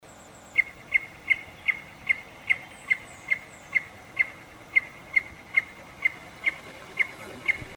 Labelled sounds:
Black-bellied Antwren (Formicivora melanogaster)
- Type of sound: song
- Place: Pousada Piuval, Transpantaneira km 12, MT, Brazil
- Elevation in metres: 120
- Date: 2018-09-28 11:00